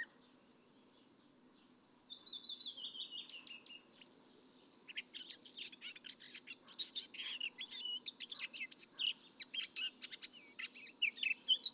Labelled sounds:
Eurasian Blackcap (Sylvia atricapilla)
- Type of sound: song